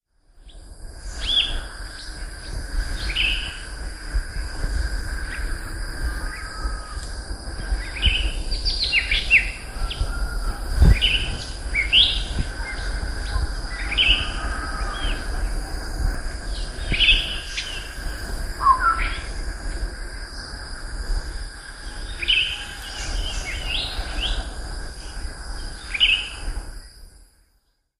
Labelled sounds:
Blue-winged Leafbird (Chloropsis moluccensis)
- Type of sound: song
- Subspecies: moluccensis
- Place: Kuala Kubu Bharu, Hulu Selangor, Selangor, Malaysia
- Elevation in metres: 950
- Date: 2013-07-24 08:30